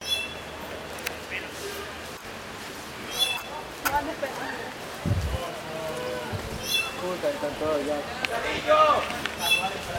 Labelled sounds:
Brown-backed Solitaire (Myadestes occidentalis)
- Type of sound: song
- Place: Santa Tecla, La Libertad, El Salvador
- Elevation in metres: 1800
- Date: 2014-10-17 10:00